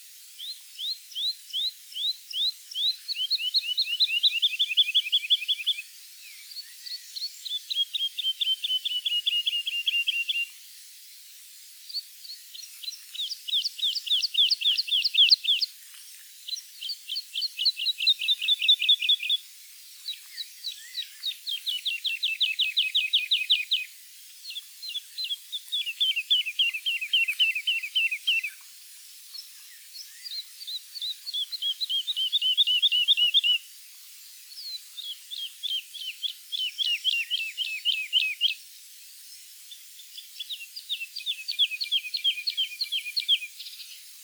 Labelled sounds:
Woodlark (Lullula arborea)
- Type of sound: song